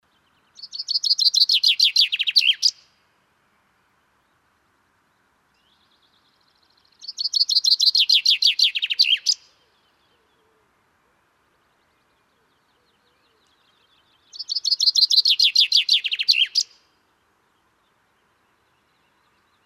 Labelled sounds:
Common Chaffinch (Fringilla coelebs)
- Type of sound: song
- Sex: male
- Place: Coll del Bruc, Anoia, Catalunya, Spain
- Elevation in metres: 650
- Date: 2017-06-01 08:30